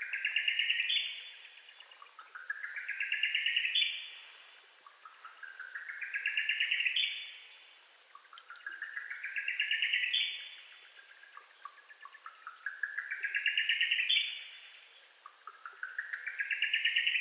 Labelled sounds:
Buff-collared Nightjar (Antrostomus ridgwayi)
- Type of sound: song